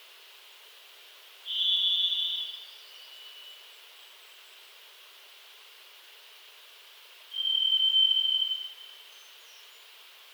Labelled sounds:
Varied Thrush (Ixoreus naevius)
- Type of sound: song